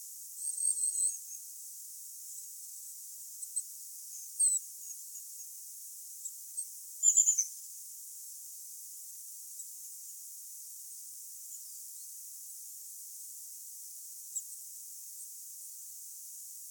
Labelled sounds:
Goldcrest (Regulus regulus)
- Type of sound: call